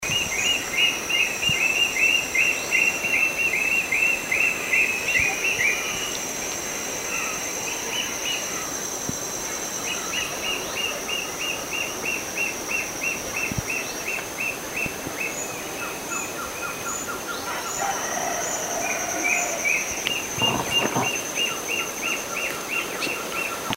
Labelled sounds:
Grey-cheeked Nunlet (Nonnula frontalis)
- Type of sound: song
- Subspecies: stulta
- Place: La Marea, Darien, Panama
- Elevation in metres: 150
- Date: 2009-01-23 10:30